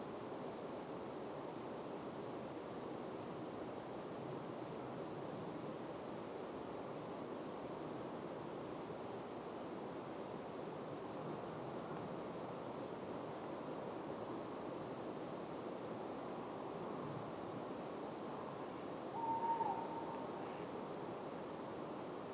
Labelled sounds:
Tawny Owl (Strix aluco)
- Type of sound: song